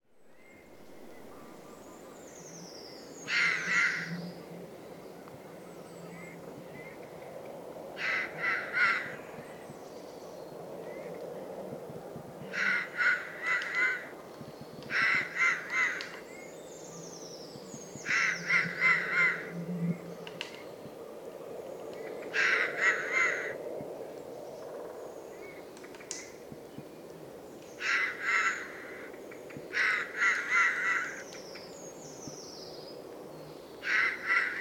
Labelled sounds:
Eurasian Jay (Garrulus glandarius)
- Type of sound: call
- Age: adult
- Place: Huddinge, Stockholm Municipality, Stockholms län, Sweden
- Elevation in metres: 20
- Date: 2022-03-19 09:30